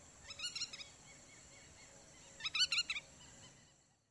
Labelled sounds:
African Wattled Lapwing (Vanellus senegallus)
- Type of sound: call
- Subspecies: senegallus
- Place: Sinématiali, Korhogo, Savanes District, Ivory Coast
- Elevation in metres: 320
- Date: 2017-07-06 07:00